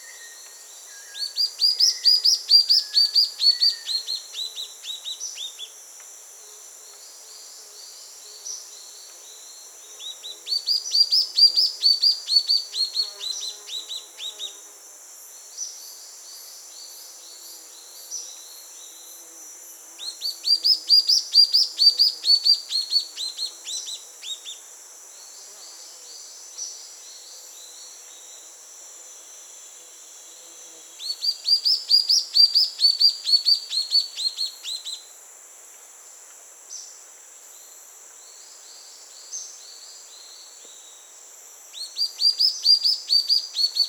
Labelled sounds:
Spot-backed Antbird (Hylophylax naevius)
- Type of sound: song
- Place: Reserva Natural La Isla Escondida, Orito, Putumayo, Colombia
- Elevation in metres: 850
- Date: 2018-12-29 16:00